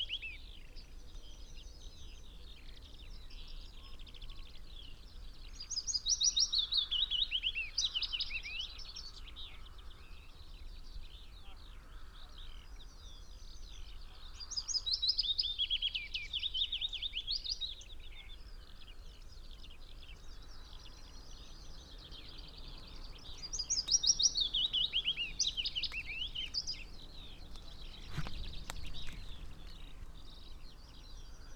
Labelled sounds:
Willow Warbler (Phylloscopus trochilus)
- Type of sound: song